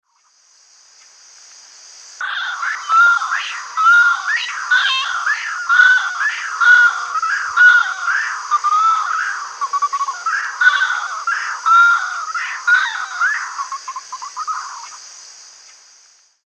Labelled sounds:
Pale-vented Bush-hen (Amaurornis moluccana)
- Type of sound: call
- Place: Sidangoli, Halmahera, Indonesia
- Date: 1999-09-19